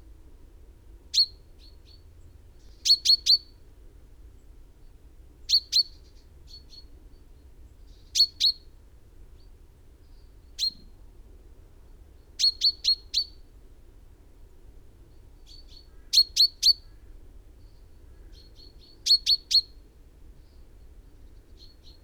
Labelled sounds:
Common Chaffinch (Fringilla coelebs)
- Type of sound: call